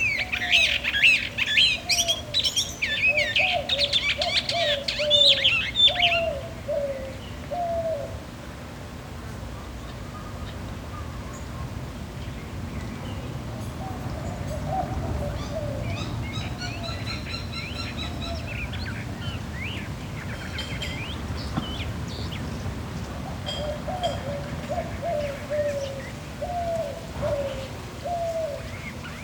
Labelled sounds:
Grey Thrasher (Toxostoma cinereum)
- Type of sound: song